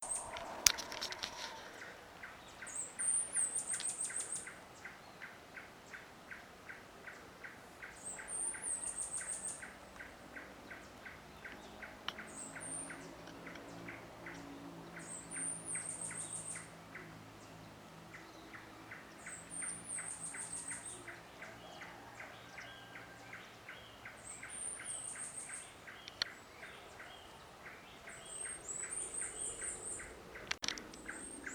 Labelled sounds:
Chestnut-capped Brushfinch (Arremon brunneinucha)
- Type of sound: song
- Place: Mirador Cerro Verde, Santa Elena, Colombia
- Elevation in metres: 2600
- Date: 2017-09-11 06:30